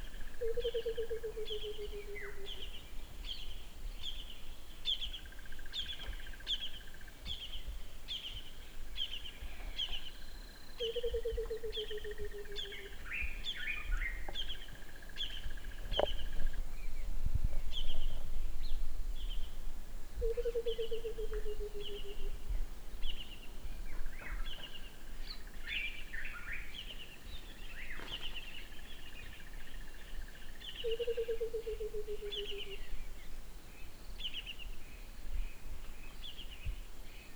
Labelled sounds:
Brown-hooded Kingfisher (Halcyon albiventris)
- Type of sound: song
- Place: Mpala Safari Lodge, South Africa
- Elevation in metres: 360
- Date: 2018-11-12 06:33